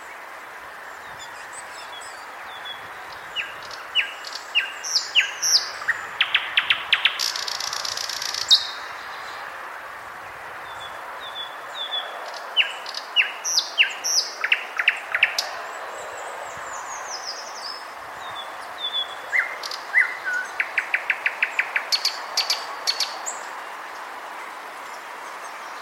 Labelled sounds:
Thrush Nightingale (Luscinia luscinia)
- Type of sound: song